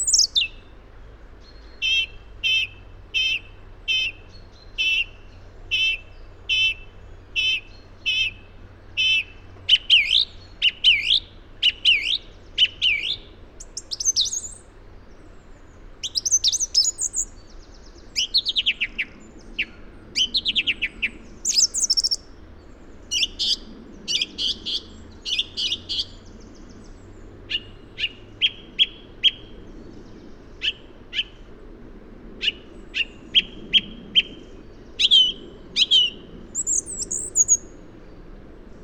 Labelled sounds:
Song Thrush (Turdus philomelos)
- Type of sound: song